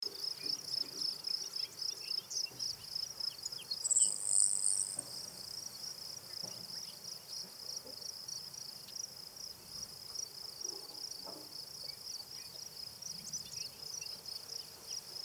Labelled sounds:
Grasshopper Sparrow (Ammodramus savannarum)
- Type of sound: song
- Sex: male
- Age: adult
- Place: Woodmont Orchard Hollis, Hillsborough County, New Hampshire, United States
- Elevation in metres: 120
- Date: 2020-06-05 09:00